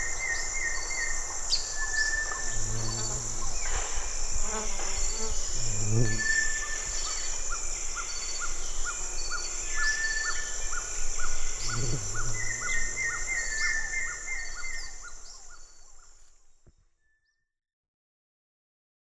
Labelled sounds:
Goeldi's Antbird (Percnostola goeldii)
- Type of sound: song